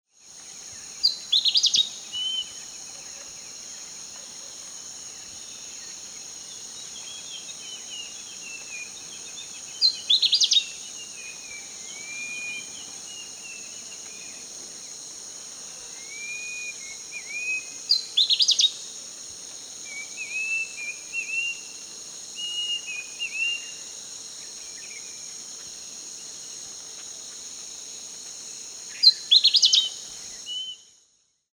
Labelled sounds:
Pale-footed Bush Warbler (Urosphena pallidipes)
- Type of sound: song
- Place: Near Jiele Reservoir, Ruili, China
- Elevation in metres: 850
- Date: 2008-06-01 09:05